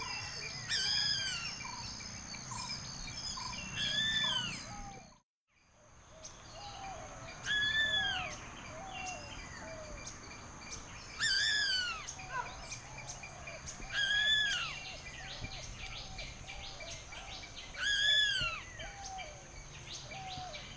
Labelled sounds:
Indian Pitta (Pitta brachyura)
- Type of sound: call